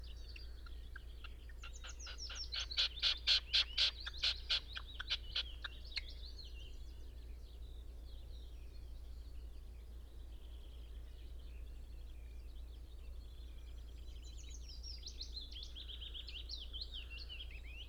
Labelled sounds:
Red-legged Partridge (Alectoris rufa)
- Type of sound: call
- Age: adult
- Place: Ryedale District, (near Helperthorpe), North Yorkshire, England, United Kingdom
- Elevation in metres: 80
- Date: 2020-06-08 07:21
- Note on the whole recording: Red-legged partridge call ... dpa 4060s in parabolic to Mixpre3 ... not edited ... background noise